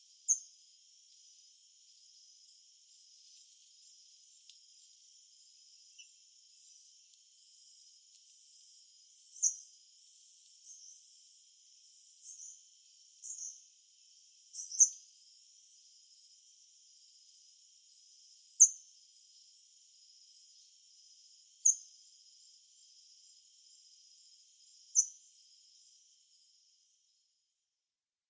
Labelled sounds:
Green-winged Saltator (Saltator similis)
- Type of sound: call